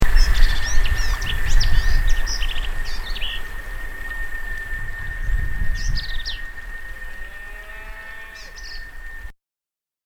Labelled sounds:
Dwarf Vireo (Vireo nelsoni)
- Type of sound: song
- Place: Oaxaca, Teotitlan del Valle, Mexico
- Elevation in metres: 1700
- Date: 2011-05-20